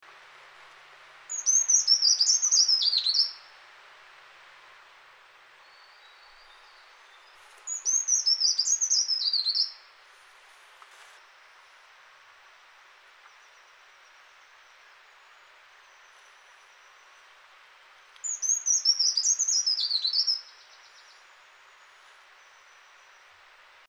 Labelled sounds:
Scaly-breasted Cupwing (Pnoepyga albiventer)
- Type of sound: song
- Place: Medog County, Tibet, China
- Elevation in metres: 1800
- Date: 2023-11-07 8:00